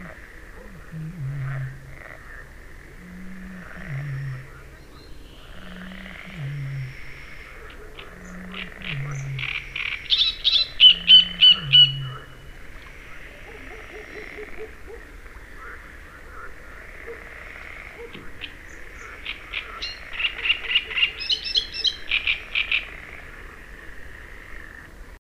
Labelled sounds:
Great Reed Warbler (Acrocephalus arundinaceus)
- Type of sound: song